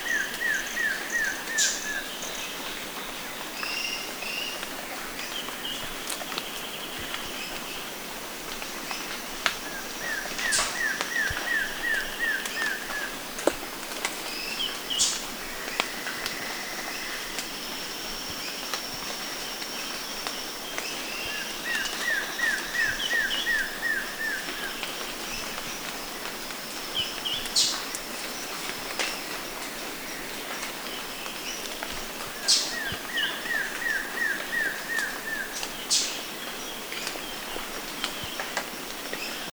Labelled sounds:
White-bearded Antshrike (Biatas nigropectus)
- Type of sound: canto